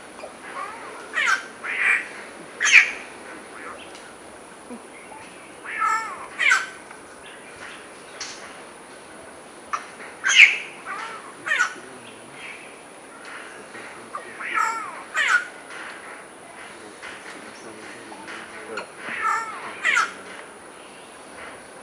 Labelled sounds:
Splendid Starling (Lamprotornis splendidus)
- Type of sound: song